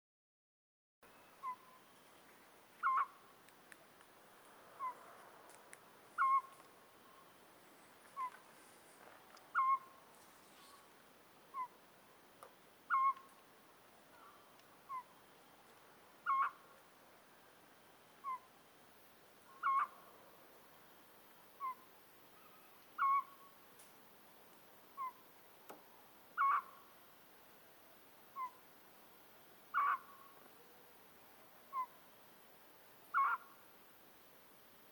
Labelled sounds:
Cyprus Scops Owl (Otus cyprius)
- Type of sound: call
- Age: adult
- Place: Paphos, Paphos, Cyprus
- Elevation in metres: 170
- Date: 2020-09-02 05:00